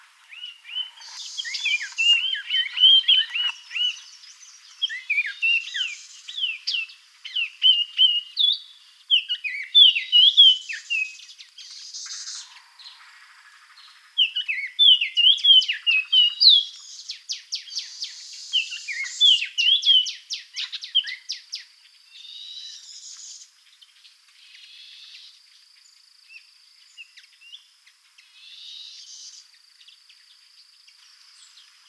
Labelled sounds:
Spot-throated Babbler (Pellorneum albiventre)
- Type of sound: call, song
- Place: Khellong, India
- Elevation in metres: 800
- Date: 2024-02-21 10:00